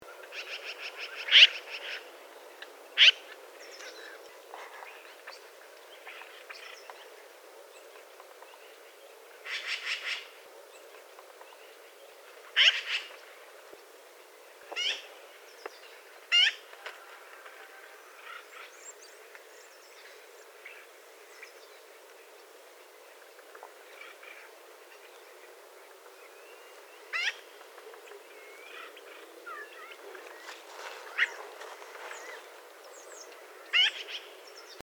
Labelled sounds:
Yellow-billed Magpie (Pica nuttalli)
- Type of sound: call
- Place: Happy Canyon Road, Santa Barbara Co., California, United States
- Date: 2009-01-05 07:30